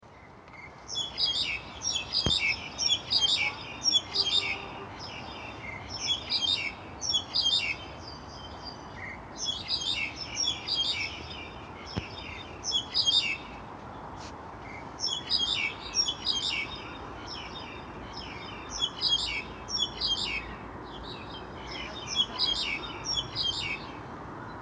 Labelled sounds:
Black-collared Starling (Gracupica nigricollis)
- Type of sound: song
- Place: Yuanboyuan(园博园), Shenzhen Shi, Guangdong Sheng, China
- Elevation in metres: 20
- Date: 2018-03-20 18:08